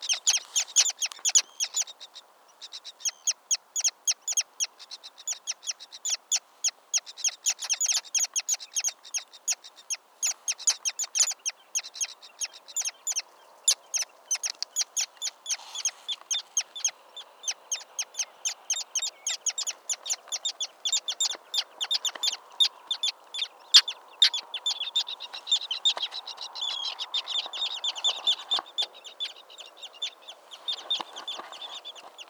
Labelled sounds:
Arctic Tern (Sterna paradisaea)
- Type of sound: alarm call, call, flight call
- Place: Reykhólar, Westfjords Region, Iceland
- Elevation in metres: 10
- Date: 2018-07-18 23:30